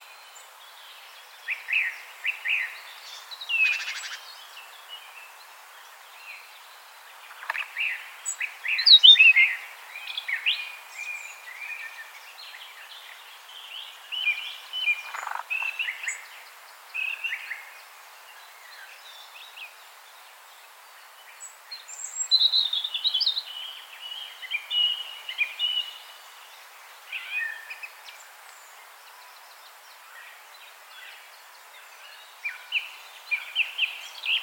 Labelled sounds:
Song Thrush (Turdus philomelos)
- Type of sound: song
- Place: Augsburg, Stadtwald, near Lech km: 49, 6, Germany
- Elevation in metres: 500
- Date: 2014-06-19 07:30